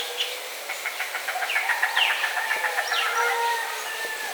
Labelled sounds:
Yellow-billed Cuckoo (Coccyzus americanus)
- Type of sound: call
- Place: Mana Dulce, Cundinamarca, Colombia
- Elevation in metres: 380
- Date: 2020-03-27 08:30